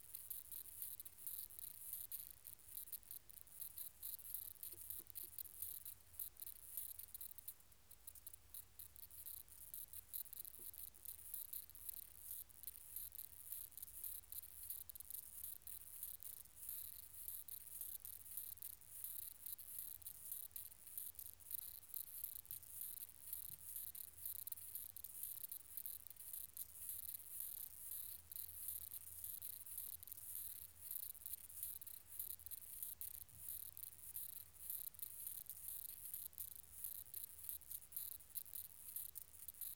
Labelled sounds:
Stripe-winged Grasshopper (Stenobothrus lineatus)
- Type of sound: courtship song